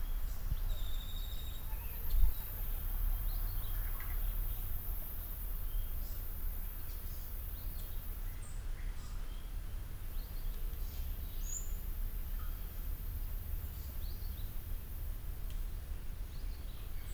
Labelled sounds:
Cinnamon Becard (Pachyramphus cinnamomeus)
- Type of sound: song
- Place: Chagres River by Gamboa bridge, Panama province, Panama
- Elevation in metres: 40
- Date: 2017-03-21 10:28